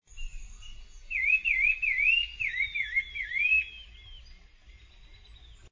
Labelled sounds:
Rufous-browed Peppershrike (Cyclarhis gujanensis)
- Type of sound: call
- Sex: female, male
- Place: Reserva Guaraní, Misiones, -26.55, -54.13, Argentina
- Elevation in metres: 460
- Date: 2005-04-05 10:00
- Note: Sudden single call of a pepper shrike of unknown sex, below canopy near a a mixed flock